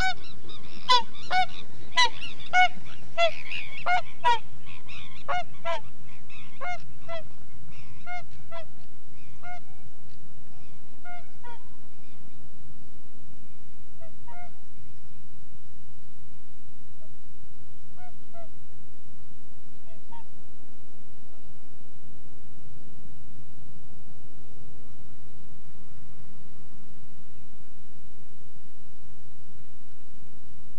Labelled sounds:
Whooper Swan (Cygnus cygnus)
- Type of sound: nocturnal flight call